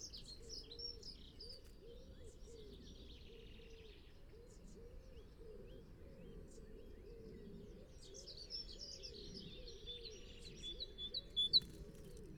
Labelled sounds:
Great Tit (Parus major)
- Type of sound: call